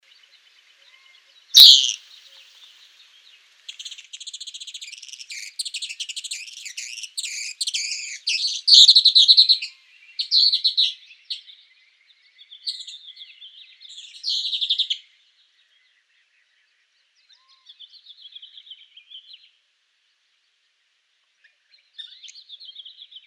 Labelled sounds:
Thick-billed Kingbird (Tyrannus crassirostris)
- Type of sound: call
- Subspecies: pompalis
- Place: Portal, Arizona, United States
- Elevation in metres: 1400
- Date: 2015-06-12 04:56
- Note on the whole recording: same pair as recorded here earlier this year and probably last year; first note over-recorded, second almost so but great; fairly long quiet period then under-recorded soft interaction calls between the pair after 1:52,amplified some now